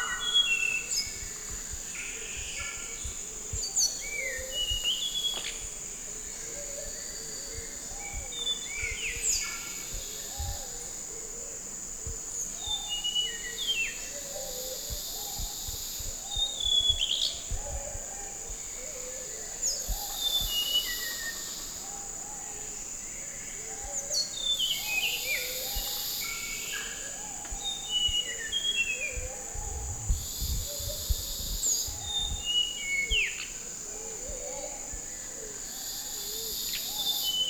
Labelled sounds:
Sulawesi Blue Flycatcher (Cyornis omissus)
- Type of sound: song